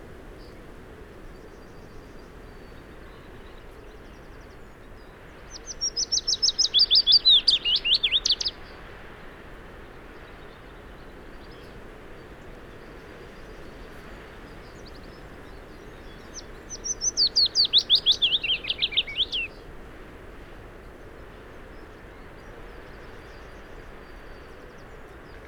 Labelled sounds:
Willow Warbler (Phylloscopus trochilus)
- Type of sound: song